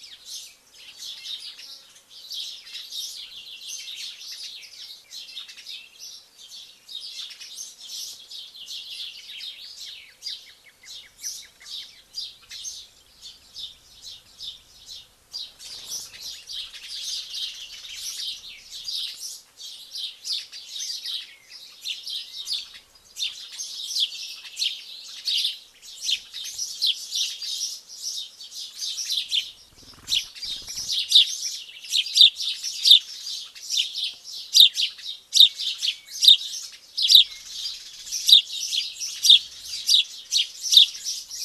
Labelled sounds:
House Sparrow (Passer domesticus)